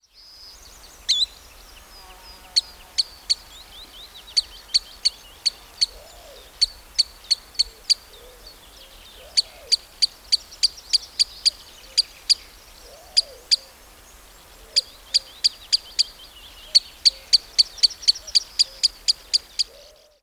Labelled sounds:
Green Sandpiper (Tringa ochropus)
- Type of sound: alarm call
- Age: adult
- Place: Ylöjärvi, Tampere, Pirkanmaa, Finland
- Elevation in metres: 130
- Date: 2020-06-23 21:30